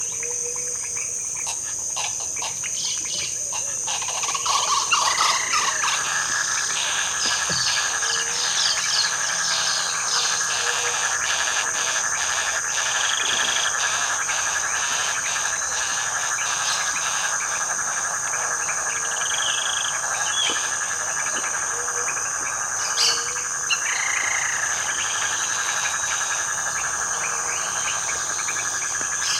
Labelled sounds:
Greater Ani (Crotophaga major)
- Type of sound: song
- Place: El Guayabo, Piedras, Tolima, Colombia
- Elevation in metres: 600
- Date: 2020-12-13 07:30